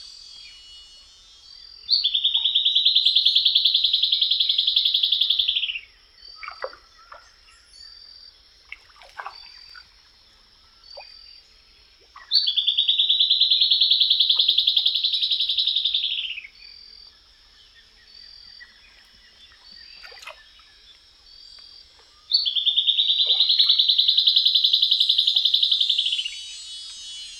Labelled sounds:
Silvered Antbird (Sclateria naevia)
- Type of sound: song
- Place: Palestina, Baures, Itenez, Beni Department, Bolivia
- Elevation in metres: 170
- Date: 2020-11-02 05:41